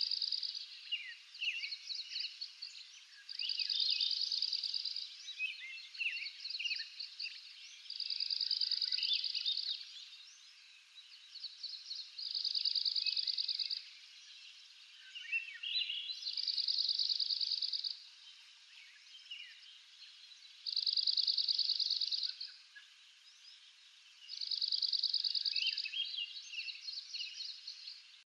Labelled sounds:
Chipping Sparrow (Spizella passerina)
- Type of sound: song